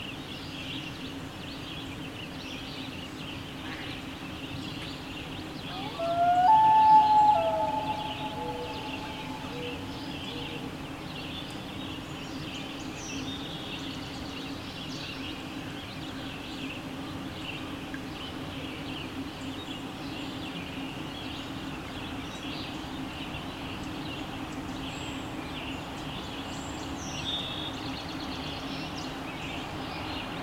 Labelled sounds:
Common Loon (Gavia immer)
- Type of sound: song
- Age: adult
- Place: West Mount Vernon, Kennebec County, Maine, United States
- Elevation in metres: 110
- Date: 2021-07-19 05:08
- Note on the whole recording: 5 1/2 minute recording with wails from a common loon and the dawn chorus from several other species. Recorded with a Wildlife Acoustics Song Meter Mini attached to a tree about 3 meters from the shore of Echo Lake. Edits: trimmed, DC offset removed, and normalized to -3 dB